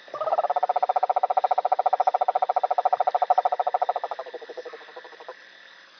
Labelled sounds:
Giant Toad (Rhinella horribilis)
- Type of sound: advertisement call
- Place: Caño Negro, Los Chiles, Provincia de Alajuela, Costa Rica
- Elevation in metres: 50
- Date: 2014-08-11 20:00